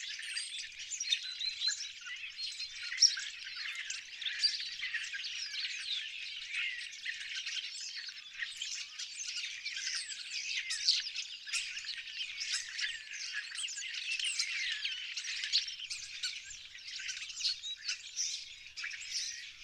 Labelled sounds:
Common Starling (Sturnus vulgaris)